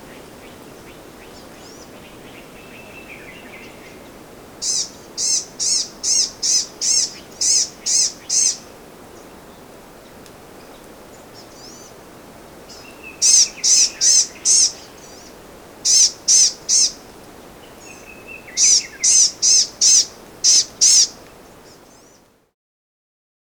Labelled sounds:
Blue-grey Gnatcatcher (Polioptila caerulea)
- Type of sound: call